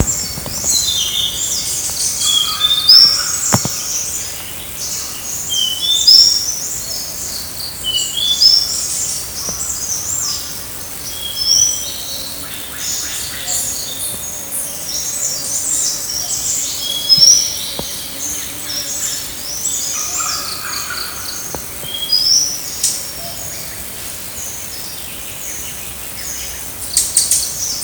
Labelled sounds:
Large-billed Leaf Warbler (Phylloscopus magnirostris)
- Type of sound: call
- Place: Konni IBA, Konni Forest Division, Pathanamthitta, Kerala, India
- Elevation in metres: 80
- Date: 2016-11-20 09:00